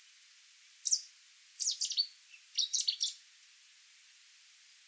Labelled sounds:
Cetti's Warbler (Cettia cetti)
- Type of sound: song
- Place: Etang du Bagnes, Languedoc-Rousillon, France
- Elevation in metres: 0
- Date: 2021-10-05 11:00